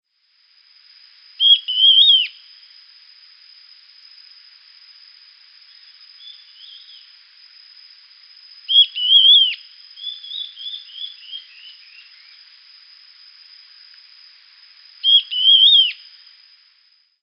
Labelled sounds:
Stripe-backed Antbird (Myrmorchilus strigilatus)
- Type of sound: song
- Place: Acambuco, Tartagal, Salta, Argentina
- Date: 2005-03-01